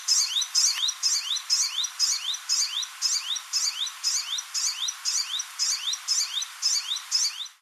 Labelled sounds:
Collared Sunbird (Hedydipna collaris)
- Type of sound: alarm call
- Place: Bathurst, Eastern Cape, South Africa
- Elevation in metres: 240
- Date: 2015-08-08 16:01